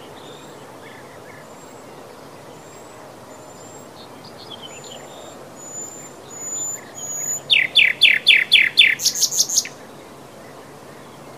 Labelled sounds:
Common Nightingale (Luscinia megarhynchos)
- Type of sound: song